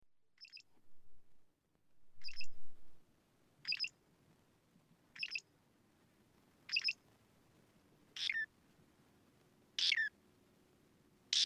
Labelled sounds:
Great Grey Shrike (Lanius excubitor)
- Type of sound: song
- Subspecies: aucheri
- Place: Al Madinah Province, Saudi Arabia
- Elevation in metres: 50
- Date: 2018-11-10 07:00